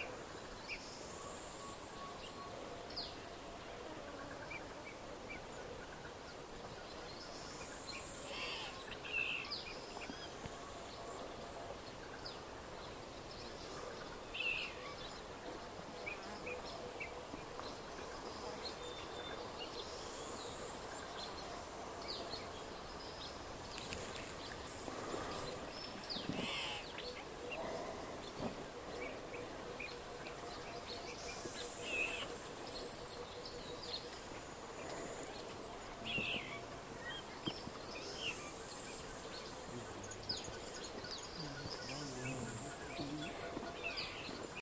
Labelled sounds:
Copper-tailed Starling (Hylopsar cupreocauda)
- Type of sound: call
- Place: Antwikwaa, Kakum National Park, Ghana
- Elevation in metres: 150
- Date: 2014-04-26 09:30
- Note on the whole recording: Two birds on the forest edge, quite disturbed habitat